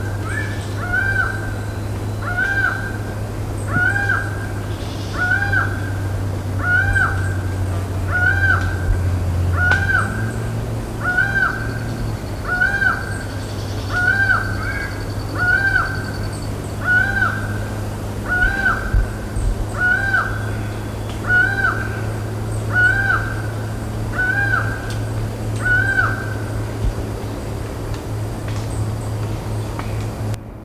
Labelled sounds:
Laughing Falcon (Herpetotheres cachinnans)
- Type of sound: song